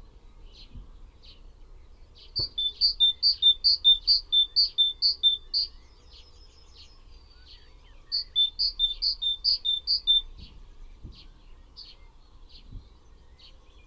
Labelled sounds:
Great Tit (Parus major)
- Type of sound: song